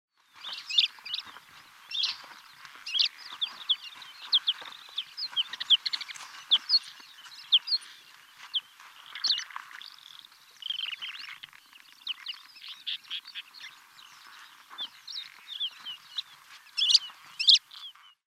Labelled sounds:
Red-capped Lark (Calandrella cinerea)
- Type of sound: call
- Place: Engikaret Lark plains, Arusha, Tanzania
- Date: 2019-10-30 07:30